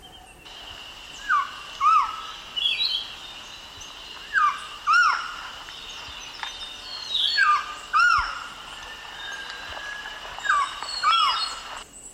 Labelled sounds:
Crested Quetzal (Pharomachrus antisianus)
- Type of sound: song
- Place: Azulita area Merida, Venezuela
- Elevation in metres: 2500
- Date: 2010-02-22 00:00